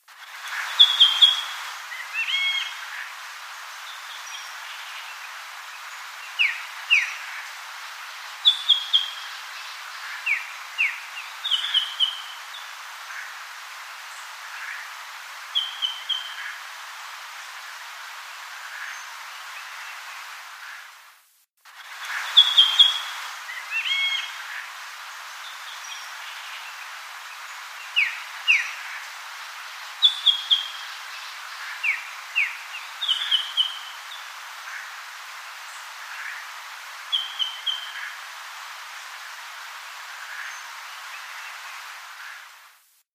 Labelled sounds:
Waller's Starling (Onychognathus walleri)
- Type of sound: song
- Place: Ndundulu, Udzungwa Mts, Iringa Region, Tanzania
- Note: Song is typical. Sequence repeated twice. Use high pass to filter out low mic noise